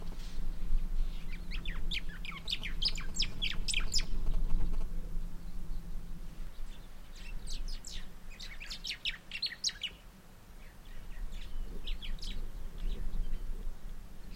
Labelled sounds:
White-browed Sparrow-Weaver (Plocepasser mahali)
- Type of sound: song
- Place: Spitskopvlei, Middelburg, Cape, South Africa
- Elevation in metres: 1300
- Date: 2014-08-11 10:30